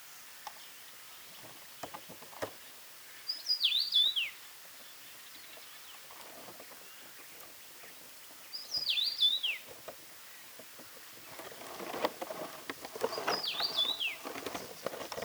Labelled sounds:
Common Rosefinch (Carpodacus erythrinus)
- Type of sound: song